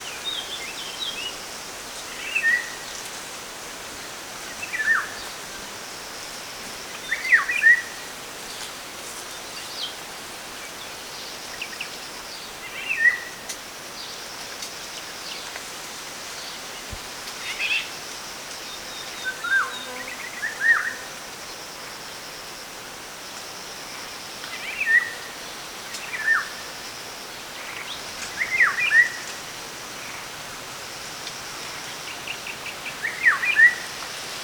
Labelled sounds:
Eurasian Golden Oriole (Oriolus oriolus)
- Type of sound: call, song
- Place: Cachopo, Tavira, Faro, Portugal
- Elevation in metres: 150
- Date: 2019-04-22 16:04